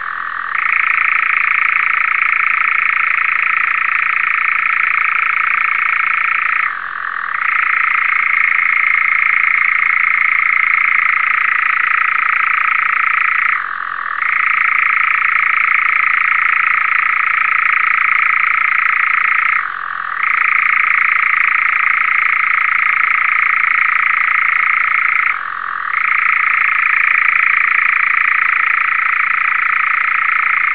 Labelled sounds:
European Nightjar (Caprimulgus europaeus)
- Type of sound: song